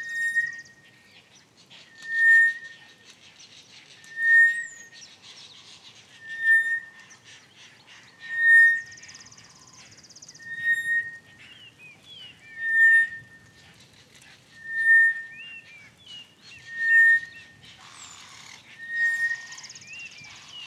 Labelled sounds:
Tropical Boubou (Laniarius major)
- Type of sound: song